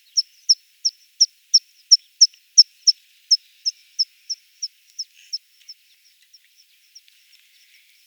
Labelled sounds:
Water Pipit (Anthus spinoletta)
- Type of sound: alarm call
- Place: Micigliano, Provincia di Rieti, Lazio, Italy
- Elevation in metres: 1800
- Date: 2015-07-07 11:30